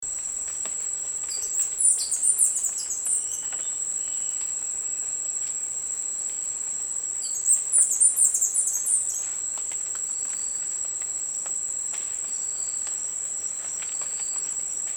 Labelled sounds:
Orange-billed Sparrow (Arremon aurantiirostris)
- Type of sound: song
- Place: Buenaventura, Valle del Cauca, Colombia
- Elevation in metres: 100
- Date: 2017-09-01 06:30